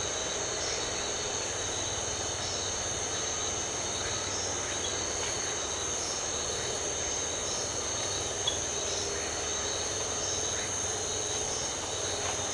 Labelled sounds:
Ocellated Poorwill (Nyctiphrynus ocellatus)
- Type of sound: song